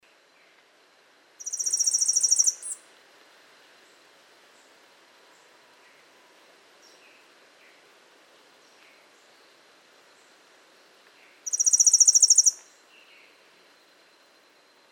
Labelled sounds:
Temminck's Seedeater (Sporophila falcirostris)
- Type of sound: song
- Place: Intervales State Park. Carmo road, Brazil
- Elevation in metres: 900
- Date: 2004-04-07 06:51